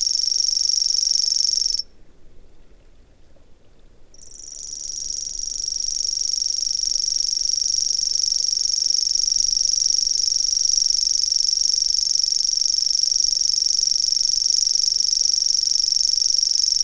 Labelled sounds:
Common Grasshopper Warbler (Locustella naevia)
- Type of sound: song